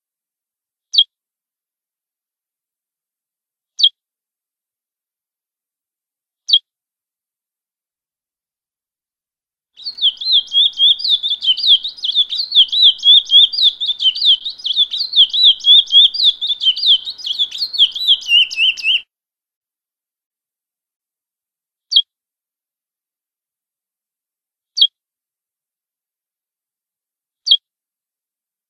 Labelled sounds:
Chestnut-bellied Seed Finch (Sporophila angolensis)
- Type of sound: song